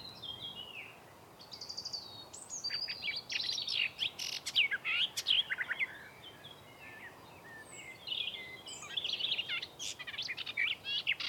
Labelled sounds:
Garden Warbler (Sylvia borin)
- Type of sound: song